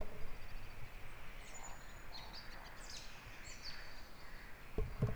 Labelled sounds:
Eurasian Woodcock (Scolopax rusticola)
- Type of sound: song
- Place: Reserva Florestal dos Viveiros da Falca, Angra do Heroísmo, Azores, Portugal
- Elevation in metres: 480
- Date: 2023-04-06 20:29